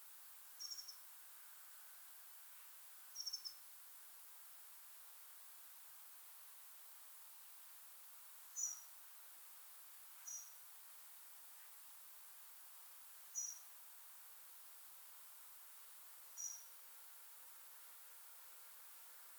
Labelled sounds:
Dunnock (Prunella modularis)
- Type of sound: call